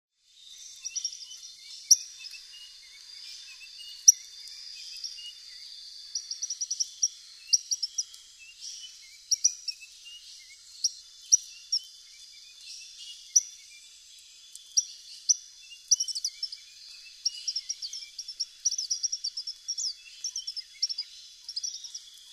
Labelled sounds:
Chestnut-capped Flycatcher (Erythrocercus mccallii)